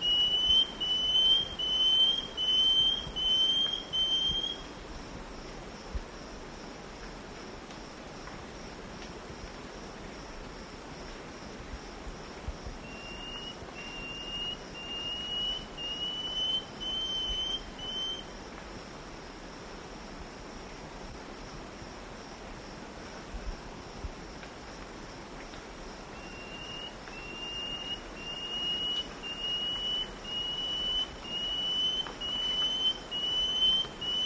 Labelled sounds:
Banded Antbird (Dichrozona cincta)
- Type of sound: song